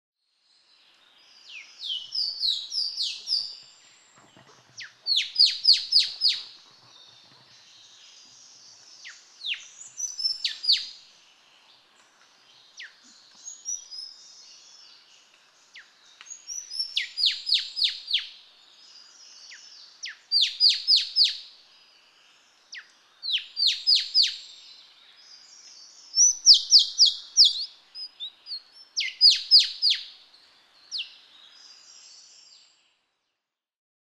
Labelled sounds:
Bornean Whistler (Pachycephala hypoxantha)
- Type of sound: song
- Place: Mount Kinabalu lower slopes, Sabah, Borneo, Malaysia
- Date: 2017-02-03 06:30